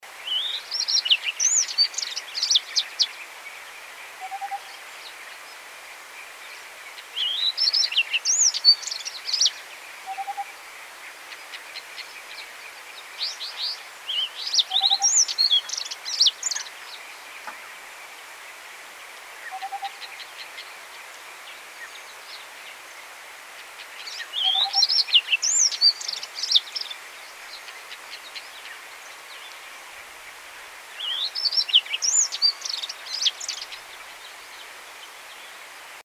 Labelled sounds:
Streaky Seedeater (Crithagra striolata)
- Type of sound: song
- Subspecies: striolata
- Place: Kirinyaga County, Kenya
- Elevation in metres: 2100
- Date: 2018-11-13 16:36